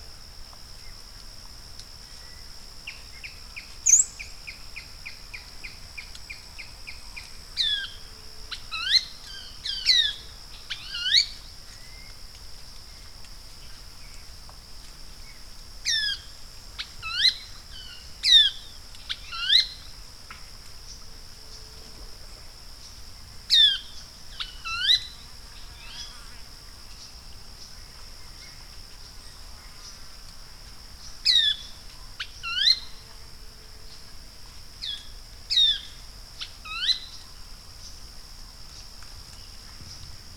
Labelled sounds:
White-lored Spinetail (Synallaxis albilora)
- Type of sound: song